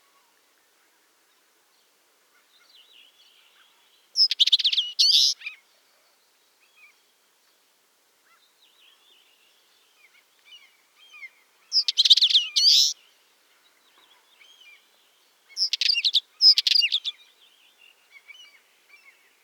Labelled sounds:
Northern Wheatear (Oenanthe oenanthe)
- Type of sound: song